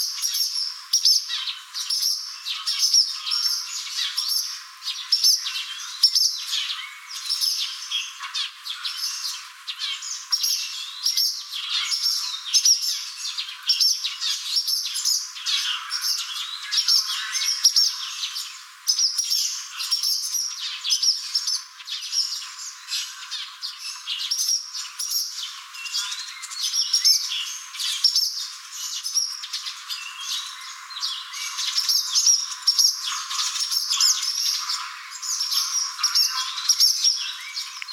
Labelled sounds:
Barn Swallow (Hirundo rustica)
- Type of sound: alarm call